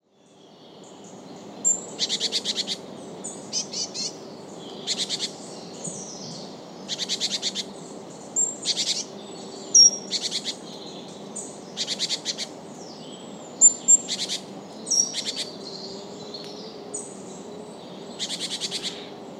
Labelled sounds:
Great Tit (Parus major)
- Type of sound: alarm call
- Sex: male
- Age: adult
- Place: Sisalde, Ames, A Coruña, Galicia, Spain
- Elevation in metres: 30
- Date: 2023-09-30 11:30